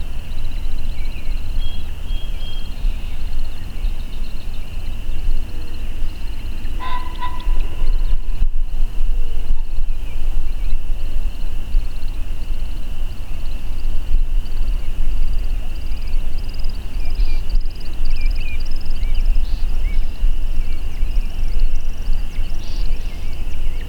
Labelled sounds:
American Woodcock (Scolopax minor)